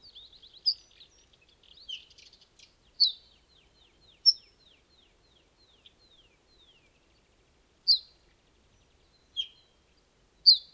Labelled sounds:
Ortolan Bunting (Emberiza hortulana)
- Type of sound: call